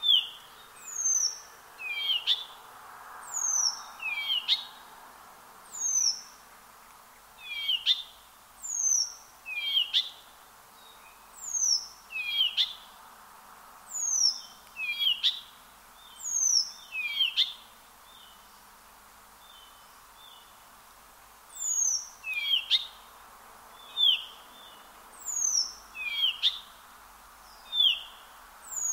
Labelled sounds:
Blyth's Reed Warbler (Acrocephalus dumetorum)